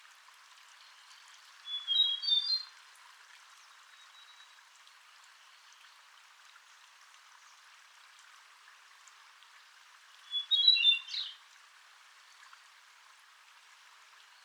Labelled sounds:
White-tailed Robin (Myiomela leucura)
- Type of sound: song
- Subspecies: leucura
- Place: Nanling NNR, Shaoguan, Guangdong, China
- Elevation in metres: 1450
- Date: 2001-04-29 17:00
- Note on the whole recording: Dense evergreen broadleaf shrubland. Normalised, 24dB HP filter at 1kHz